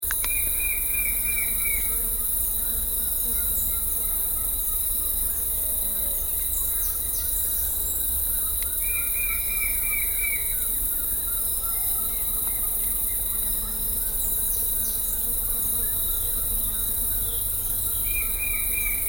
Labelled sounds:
White-shouldered Fire-eye (Pyriglena leucoptera)
- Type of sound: song
- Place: Tapiratiba, São Paulo, Brazil
- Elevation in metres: 900
- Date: 2014-02-25 06:00